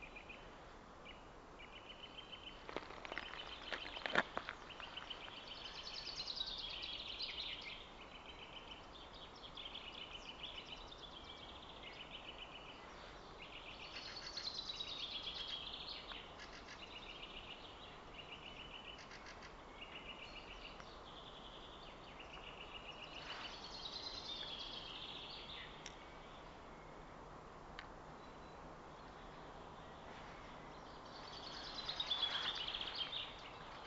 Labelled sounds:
Common Chaffinch (Fringilla coelebs)
- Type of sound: song